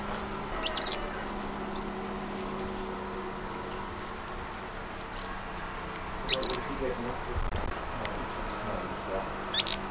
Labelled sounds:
Tufted Tit-Tyrant (Anairetes parulus)
- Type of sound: song
- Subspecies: aequatorialis
- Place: Calla Calla to Leymebamba, Amazonas, Peru
- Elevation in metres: 2700
- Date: 2014-05-17 08:00
- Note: Two birds moving through the canopy